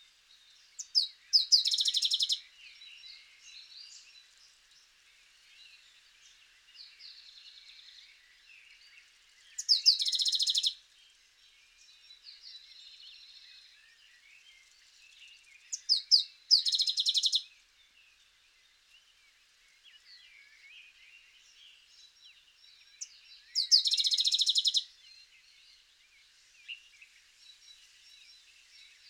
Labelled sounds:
Palestine Sunbird (Cinnyris osea)
- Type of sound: song